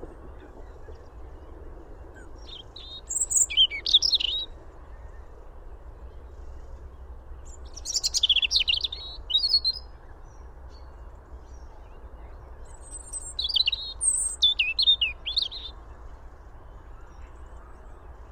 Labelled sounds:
European Robin (Erithacus rubecula)
- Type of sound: song